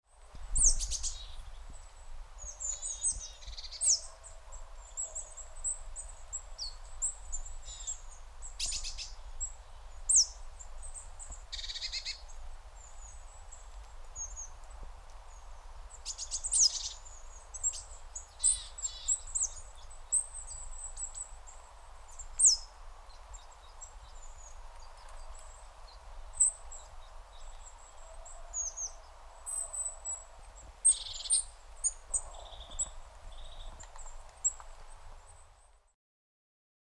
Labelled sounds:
Coal Tit (Periparus ater)
- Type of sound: call
- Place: Gmina Lipowiec Kościelny, Mława County, Masovian Voivodeship, Poland
- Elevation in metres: 150
- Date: 2017-01-21 09:30